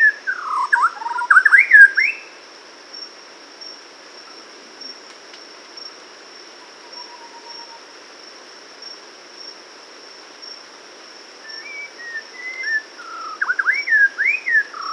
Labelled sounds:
White-crowned Shama (Copsychus stricklandii)
- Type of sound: song